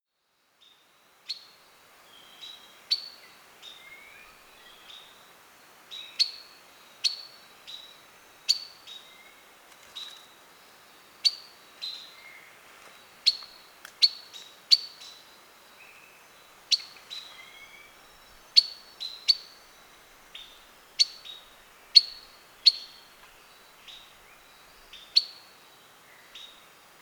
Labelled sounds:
Streaked Wren-Babbler (Gypsophila brevicaudata)
- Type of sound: alarm call
- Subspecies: leucosticta
- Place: Telecom loop. Fraser's Hill (Bukit Fraser), Pahang, Malaysia
- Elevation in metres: 1300
- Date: 2017-01-20 09:23
- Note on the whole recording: Second individual in a pair moving around in a circle. In retrospect, they may have been protecting their nest hidden somewhere nearby, and I should have left them alone